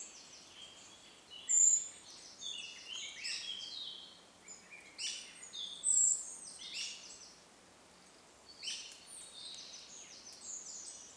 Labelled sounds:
Eurasian Treecreeper (Certhia familiaris)
- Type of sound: call